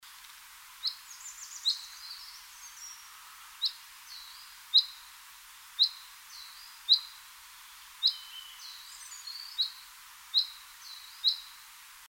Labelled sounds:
Common Chaffinch (Fringilla coelebs)
- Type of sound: call
- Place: Haunstetter Wald, Schwaben, Bayern, Germany
- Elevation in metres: 500
- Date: 2017-04-24 19:30